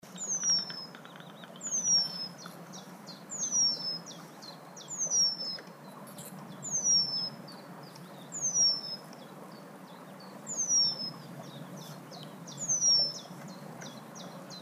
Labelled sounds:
Eurasian Penduline Tit (Remiz pendulinus)
- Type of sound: call
- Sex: male
- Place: Linumer Teiche, Ostprignitz-Ruppin (near Fehrbellin), Brandenburg, Germany
- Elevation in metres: 30
- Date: 2013-04-30 13:00